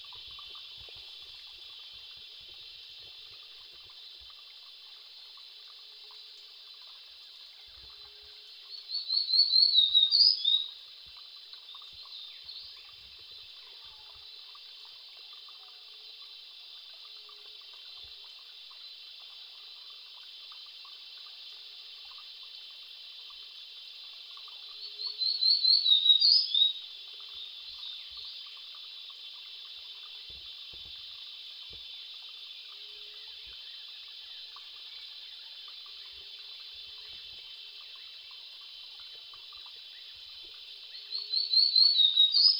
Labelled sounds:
Fan-tailed Warbler (Basileuterus lachrymosus)
- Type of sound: song